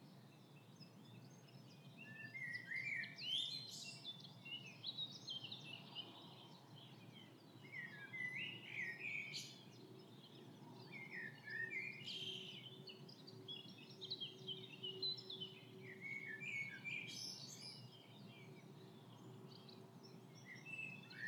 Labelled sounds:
Common Blackbird (Turdus merula)
- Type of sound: song